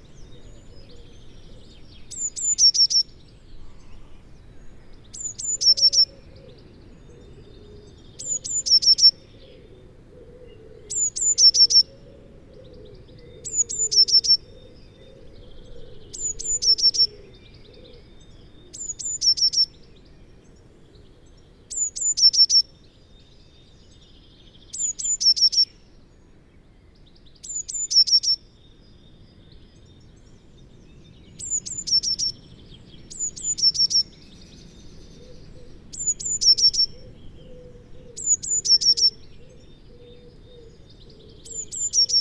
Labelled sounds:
Eurasian Blue Tit (Cyanistes caeruleus)
- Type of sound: song